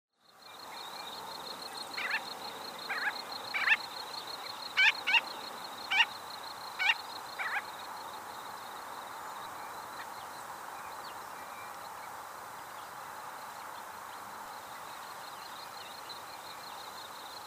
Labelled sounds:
Gull-billed Tern (Gelochelidon nilotica)
- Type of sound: call, flight call
- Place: Tijuana Slough NWR, trail from south end of 5th street, Imperial Beach, California, United States
- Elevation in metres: 0
- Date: 2015-04-16 08:33
- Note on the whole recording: pair, one in flight (including four calls at 0:04.7 and calls at 0:33.1)